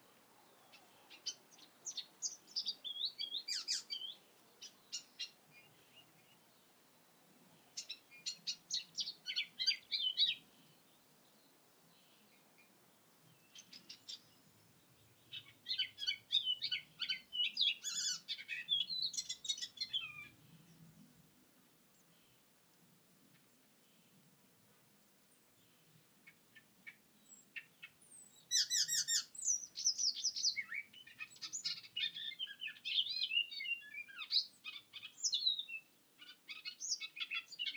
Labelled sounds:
Icterine Warbler (Hippolais icterina)
- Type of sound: song
- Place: Phare de la Gacholle - Camargue, Bouches-du-Rhône, Provence-Alpes-Côte d'Azur, France
- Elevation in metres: 0
- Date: 2023-05-24 15:30